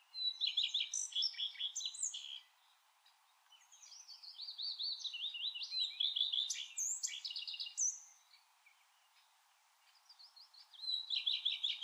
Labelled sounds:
Common Redstart (Phoenicurus phoenicurus)
- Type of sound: song